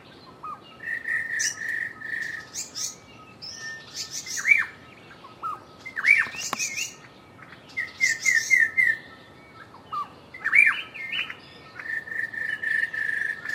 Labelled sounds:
Chorister Robin-Chat (Cossypha dichroa)
- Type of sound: song